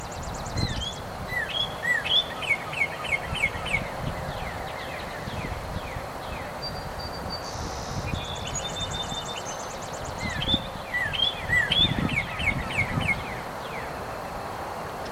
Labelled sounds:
Northern Cardinal (Cardinalis cardinalis)
- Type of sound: song
- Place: Green Township (near Cincinnati), Hamilton County, Ohio, United States
- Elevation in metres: 260
- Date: 2023-06-27 06:07